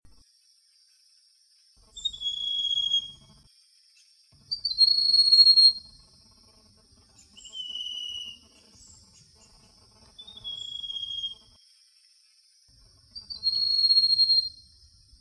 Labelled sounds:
Mountain Tailorbird (Phyllergates cucullatus)
- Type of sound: song
- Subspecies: cucullatus
- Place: Gunung Tangkuban Parahu, Lembang, Bandung Barat, Jawa Barat, Indonesia
- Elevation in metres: 1700
- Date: 2014-07-27 10:51
- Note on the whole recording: at secondary forest, close to the footpath